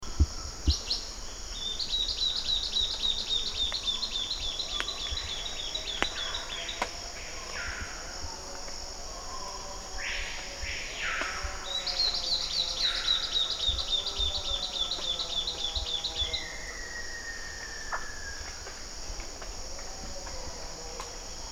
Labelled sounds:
Spot-backed Antbird (Hylophylax naevius)
- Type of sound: song
- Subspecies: theresae
- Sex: male
- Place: Floresta Estadual Rio Preto-Jacundá, Machadinho d'Oeste, Rondônia, Brazil
- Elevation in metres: 80
- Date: 2014-02-01 07:30